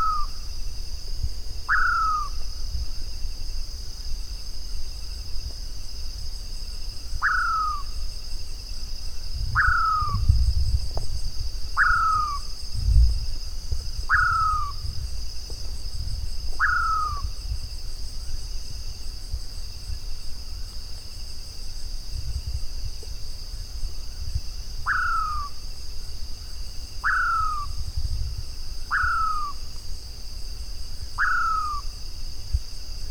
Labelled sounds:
Ocellated Poorwill (Nyctiphrynus ocellatus)
- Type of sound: song